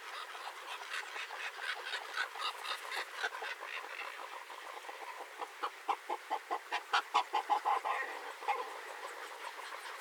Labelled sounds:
Antarctic Petrel (Thalassoica antarctica)